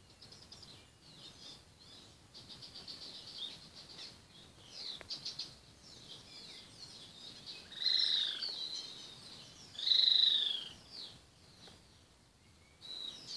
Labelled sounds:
Perija Tapaculo (Scytalopus perijanus)
- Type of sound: call